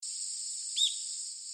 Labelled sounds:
Brown-eared Bulbul (Hypsipetes amaurotis)
- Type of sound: call
- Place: Seocheon-gun, Chungcheongnam-do, South Korea
- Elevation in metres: 10
- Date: 2014-09-06 10:00